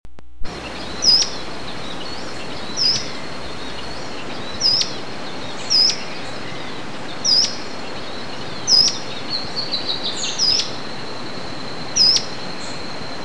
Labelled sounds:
Grey-bellied Spinetail (Synallaxis cinerascens)
- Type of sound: call
- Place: Parque Estadual Mata dos Godoy, Londrina, Parana, Brazil
- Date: 2007-06-01 10:20